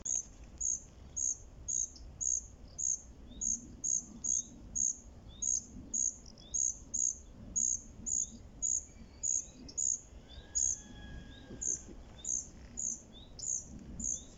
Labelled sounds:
Common Cuckoo (Cuculus canorus)
- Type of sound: begging call
- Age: juvenile
- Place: Creazzo, Provincia di Vicenza, Veneto, Italy
- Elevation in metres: 30
- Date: 2020-06-17 15:00